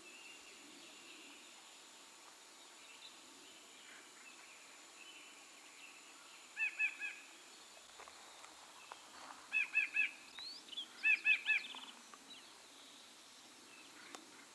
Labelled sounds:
White-breasted Nuthatch (Sitta carolinensis)
- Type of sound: song